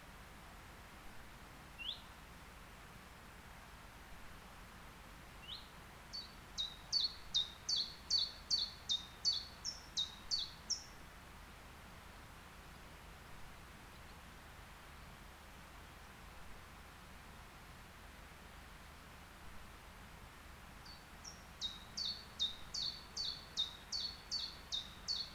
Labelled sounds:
Common Chiffchaff (Phylloscopus collybita)